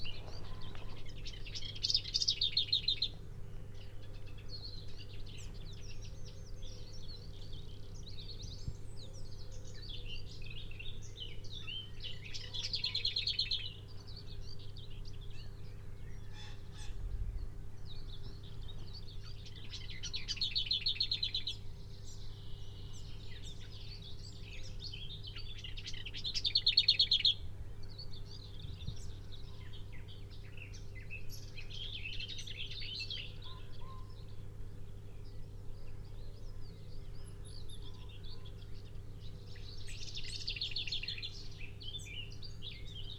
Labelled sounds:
Lesser Whitethroat (Curruca curruca)
- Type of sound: song
- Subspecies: curruca
- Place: Ryedale District (near Helperthorpe), North Yorkshire, England, United Kingdom
- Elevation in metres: 80
- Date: 2022-04-30 06:20